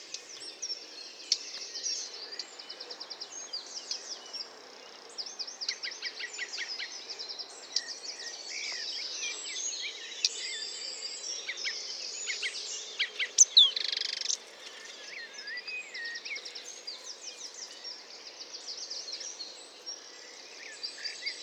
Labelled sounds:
Marsh Warbler (Acrocephalus palustris)
- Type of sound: "tek", call
- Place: Gif-sur-Yvette, Essonne, Île-de-France, France
- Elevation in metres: 60
- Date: 2020-05-22 06:00